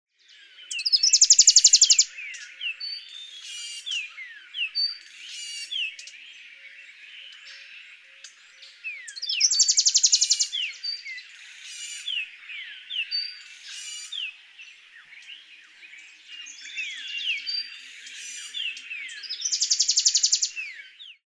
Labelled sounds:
Variable Sunbird (Cinnyris venustus)